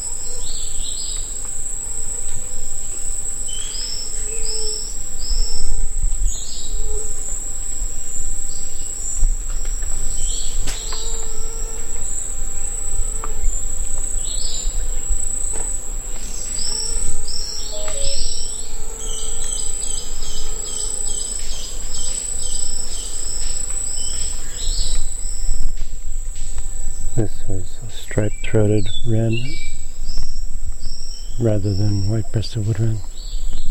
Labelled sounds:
Stripe-throated Wren (Cantorchilus leucopogon)
- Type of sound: song